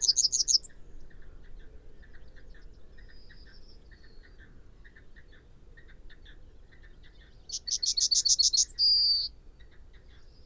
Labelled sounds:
Yellowhammer (Emberiza citrinella)
- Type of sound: song